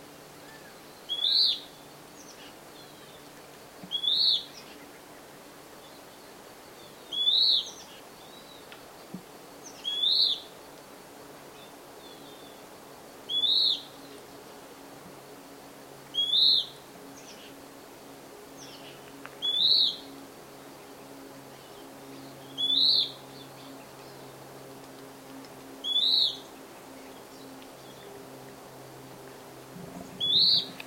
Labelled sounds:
Western Wood Pewee (Contopus sordidulus)
- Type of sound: call